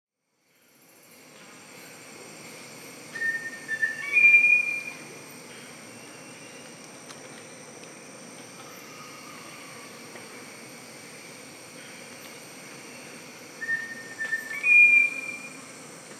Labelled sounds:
Golden Myna (Mino anais)
- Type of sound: song
- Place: near Malagufuk, Klasow Valley, Sorong, Papua Barat, Indonesia
- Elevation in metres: 100
- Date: 2019-08-11 07:00